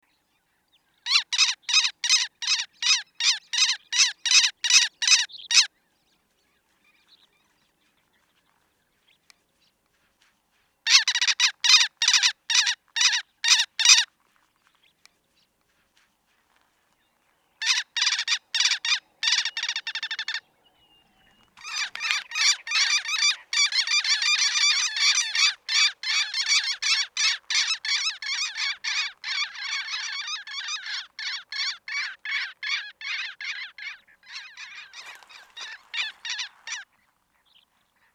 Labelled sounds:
Black-headed Lapwing (Vanellus tectus)
- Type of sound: call
- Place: Aledeghe WIldlife Reserve, Ethiopia
- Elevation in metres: 800
- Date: 2014-12-26 07:00
- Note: calls from 3-4 birds from the flock in XC267429, given after the goshawk flew off and they started reacting to my presence